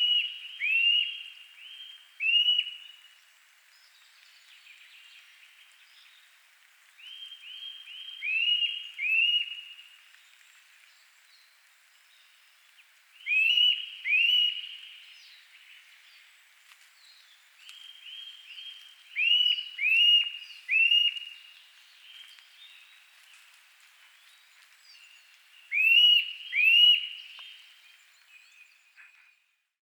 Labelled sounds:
Eurasian Nuthatch (Sitta europaea)
- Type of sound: song